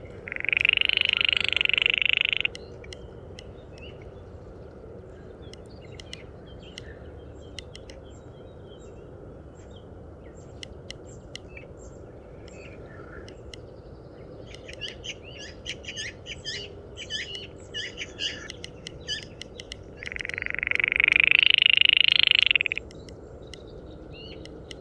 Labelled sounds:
Baillon's Crake (Zapornia pusilla)
- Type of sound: song
- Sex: male
- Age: adult
- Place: La Garde, Var, Provence-Alpes-Côte d'Azur, France
- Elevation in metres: 20
- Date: 2021-04-20 06:50